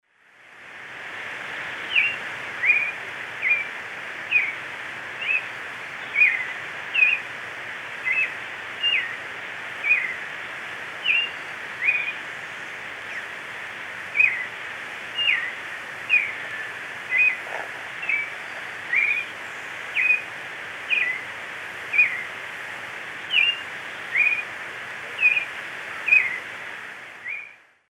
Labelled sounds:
Maranon Thrush (Turdus maranonicus)
- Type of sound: song
- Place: Zamora-Chinchipe: near Valladolid, Ecuador
- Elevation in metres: 1600